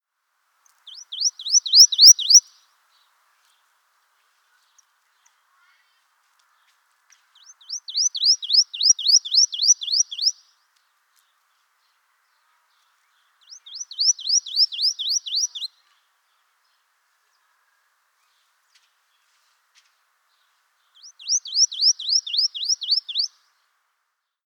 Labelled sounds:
Marsh Tit (Poecile palustris)
- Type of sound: song
- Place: Staupshaugen, Levanger, Nord-Trøndelag, Norway
- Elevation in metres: 20
- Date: 2016-04-03 17:00